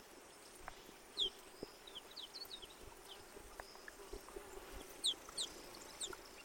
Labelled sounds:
Orange-winged Pytilia (Pytilia afra)
- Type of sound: call
- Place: Manyoni, Singida, Tanzania
- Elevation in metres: 1400
- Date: 2014-07-25 16:40